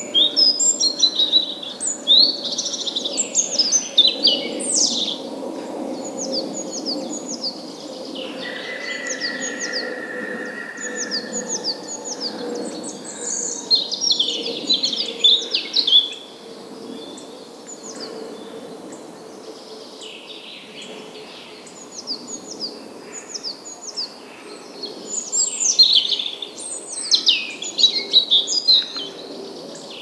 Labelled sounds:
European Robin (Erithacus rubecula)
- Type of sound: song